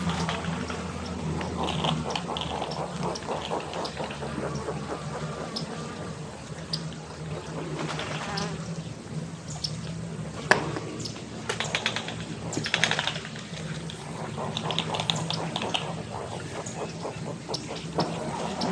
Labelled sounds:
Roseate Spoonbill (Platalea ajaja)
- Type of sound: bill snaps, call
- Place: T. M. Goodwin Waterfowl Management Area, Brevard County, Florida, United States
- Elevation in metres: 10
- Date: 2017-12-07 10:30